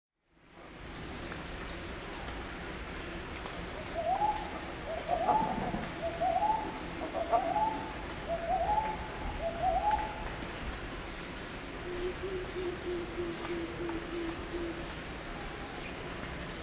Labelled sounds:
Sultan's Cuckoo-Dove (Macropygia doreya)
- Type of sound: song
- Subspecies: albiceps
- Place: Weda, Central Halmahera, North Maluku, Indonesia
- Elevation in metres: 80
- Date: 2019-09-01 08:30